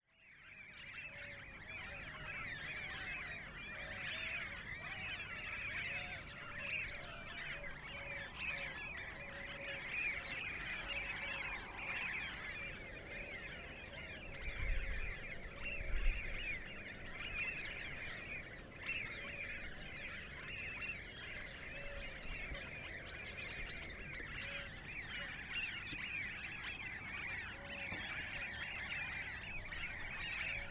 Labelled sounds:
Grey Hypocolius (Hypocolius ampelinus)
- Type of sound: call
- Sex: female, male
- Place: Lulu Island, Abu Dhabi, United Arab Emirates
- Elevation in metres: 0
- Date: 2020-12-11 08:00
- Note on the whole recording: Flock calls from birds in a dense ghaf tree; several visible but majority hidden